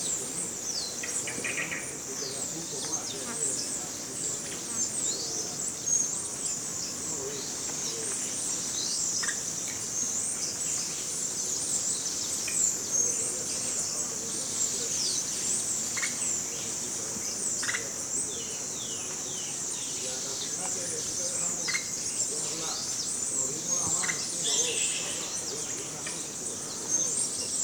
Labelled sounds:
Hispaniolan Woodpecker (Melanerpes striatus)
- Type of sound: call, song
- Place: Los Limones, Dominican Republic
- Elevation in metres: 280
- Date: 2014-09-30 07:00